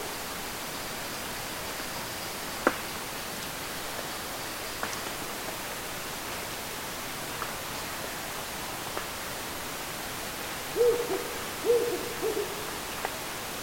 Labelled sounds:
African Wood Owl (Strix woodfordii)
- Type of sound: call